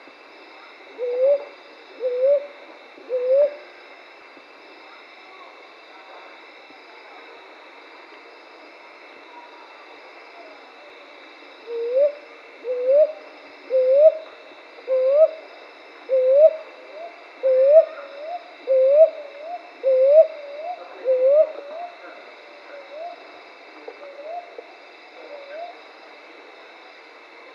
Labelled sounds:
Brown Hawk-Owl (Ninox scutulata)
- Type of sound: song
- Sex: male
- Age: adult
- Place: Potasali, India
- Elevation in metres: 110
- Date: 2024-02-14 19:00
- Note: three birds present, two of them singing, one in foreground, one in background